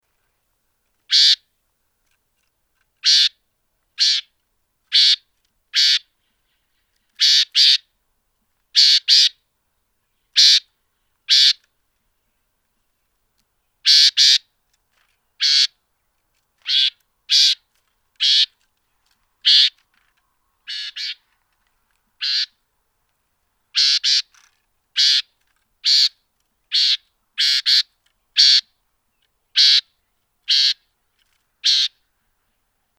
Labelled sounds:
Bewick's Wren (Thryomanes bewickii)
- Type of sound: call
- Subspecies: eremophilus
- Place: Cherokee Creek, at the Little Snake River, Moffat Co., Colorado, United States
- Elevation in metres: 1870
- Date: 2012-05-12 07:40
- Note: calls in response to pishing from the same bird as XC104637